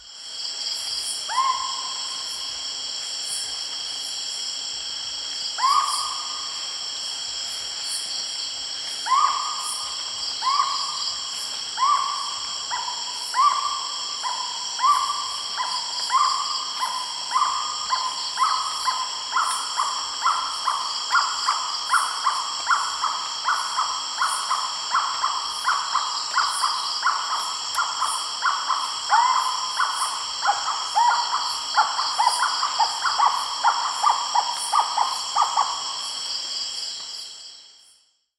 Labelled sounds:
Asian Barred Owlet (Glaucidium cuculoides)
- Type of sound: song
- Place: Huai Kha Khaeng Wildlife Sanctuary, Amphoe Mae Poen, Chang Wat Nakhon Sawan, Thailand
- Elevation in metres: 220
- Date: 2014-12-07 21:30
- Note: Accelerating song